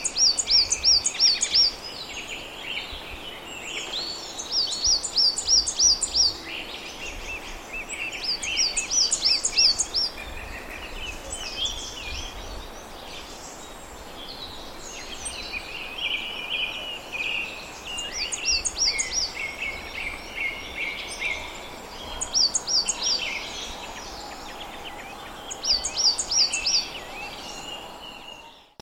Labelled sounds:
Coal Tit (Periparus ater)